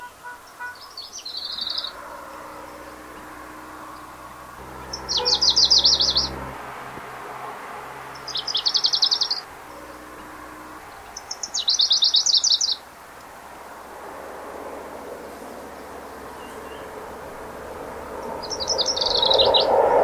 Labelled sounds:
Yellow-streaked Warbler (Phylloscopus armandii)
- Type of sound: song
- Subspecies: perplexus
- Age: adult
- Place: Balang Shan Road, Wolong, Sichuan, China
- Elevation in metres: 3600
- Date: 2016-06-04 11:00